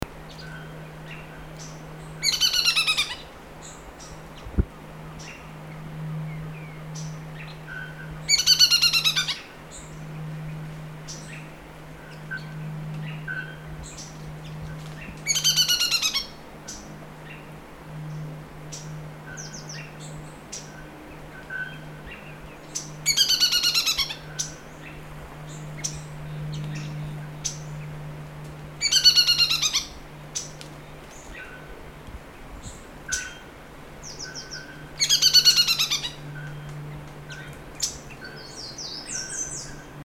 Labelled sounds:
White-shouldered Fire-eye (Pyriglena leucoptera)
- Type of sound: call
- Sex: male
- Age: adult
- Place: Miracatu, São Paulo, Brazil
- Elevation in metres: 480
- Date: 2022-07-09 08:00